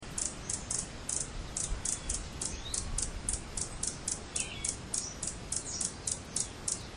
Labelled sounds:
Gilded Sapphire (Hylocharis chrysura)
- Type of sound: call
- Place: Brazil Banhado do Maçarico, Rio Grande, Rio Grande do Sul, Brazil
- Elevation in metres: 12
- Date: 2011-12-17 12:00